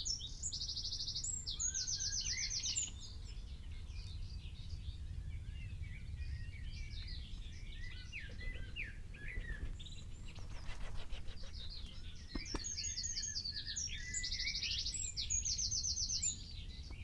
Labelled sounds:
Common Blackbird (Turdus merula)